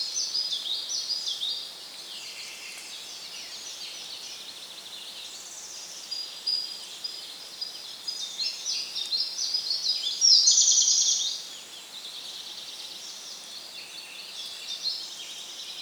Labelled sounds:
Common Chiffchaff (Phylloscopus collybita)
- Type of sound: song